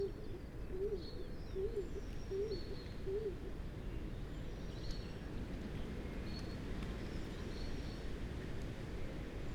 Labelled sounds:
Stock Dove (Columba oenas)
- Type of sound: call
- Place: Ryedale District (near Helperthorpe), North Yorkshire, England, United Kingdom
- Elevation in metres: 70
- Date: 2017-03-30 06:39
- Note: Stock dove calls ... not filtered ... parabolic ... background noise ... a bit blustery